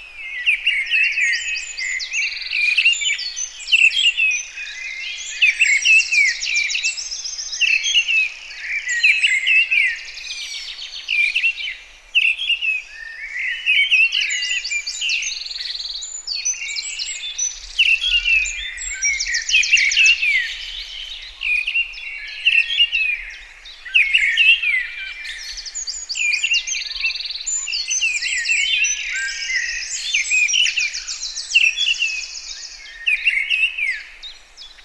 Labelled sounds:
Mistle Thrush (Turdus viscivorus)
- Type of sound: call